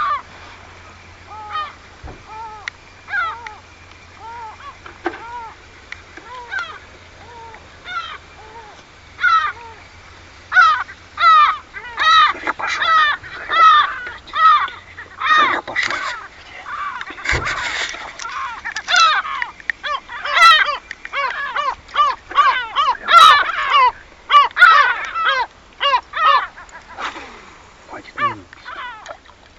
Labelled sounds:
Caspian Gull (Larus cachinnans)